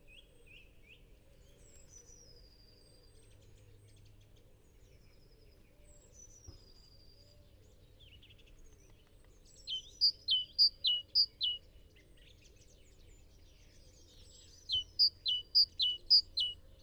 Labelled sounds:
Great Tit (Parus major)
- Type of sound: call